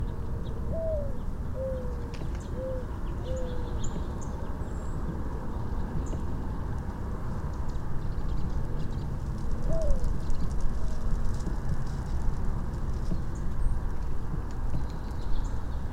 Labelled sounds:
Mourning Dove (Zenaida macroura)
- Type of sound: song
- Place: Ahome, Sinaloa, Mexico
- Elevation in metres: 50
- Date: 2020-03-14 07:30